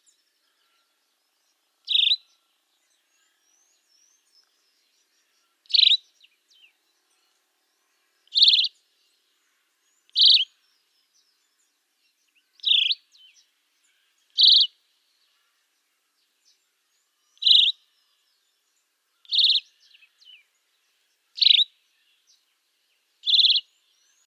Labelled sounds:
Chivi Vireo (Vireo chivi)
- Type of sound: song